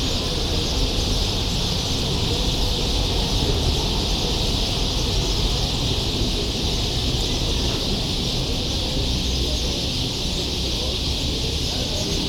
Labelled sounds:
House Sparrow (Passer domesticus)
- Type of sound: song